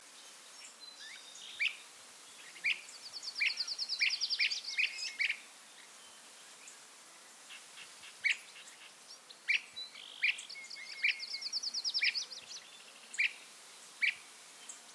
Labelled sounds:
Nutting's Flycatcher (Myiarchus nuttingi)
- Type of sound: call
- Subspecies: inquietus
- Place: Bill Williams River NWR, Arizona, United States
- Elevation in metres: 150
- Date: 2013-04-21 07:40
- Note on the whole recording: Documentation of family group for first U.S. breeding record, same birds as XC131080. Calls given by adult perched above fledglings. Fledgling calls are quiet "wheep"s; louder burry calls are adult